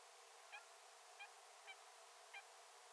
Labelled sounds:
Black-winged Stilt (Himantopus himantopus)
- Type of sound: nocturnal flight call
- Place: Osona (near Prats de Lluçanès), Barcelona, Catalunya, Spain
- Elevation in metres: 700
- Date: 2021-04-03 02:32